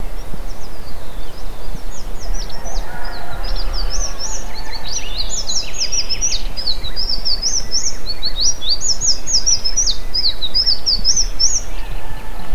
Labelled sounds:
Golden-fronted Whitestart (Myioborus ornatus)
- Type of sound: song
- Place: Vereda Alfaro, San Mateo, Boyacá, Colombia
- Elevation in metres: 2400
- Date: 2019-07-06 5:35